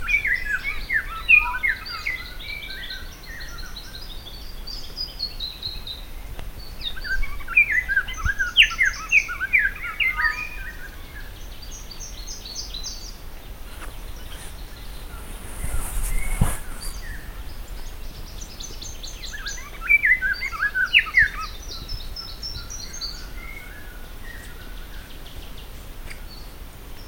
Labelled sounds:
African Hill Babbler (Sylvia abyssinica)
- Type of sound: song
- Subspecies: abyssinica
- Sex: male
- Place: Castle Lodge Mount Kenya, Kenya
- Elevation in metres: 2100
- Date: 2023-04-04 11:00